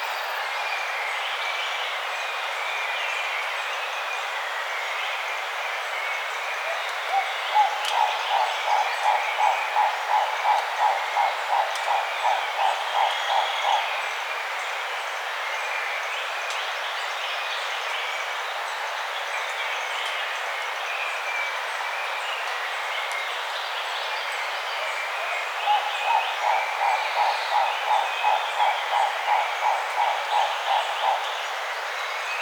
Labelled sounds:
Livingstone's Turaco (Tauraco livingstonii)
- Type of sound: song